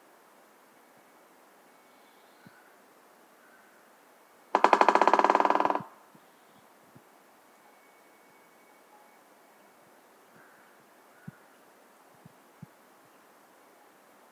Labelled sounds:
White-backed Woodpecker (Dendrocopos leucotos)
- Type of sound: drumming